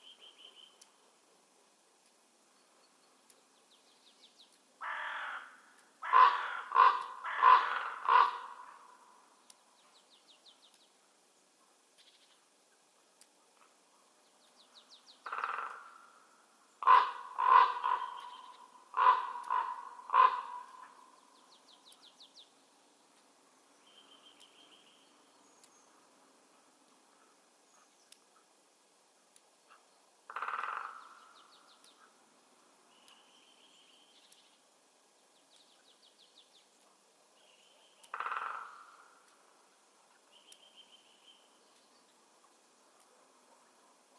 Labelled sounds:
Northern Raven (Corvus corax)
- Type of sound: call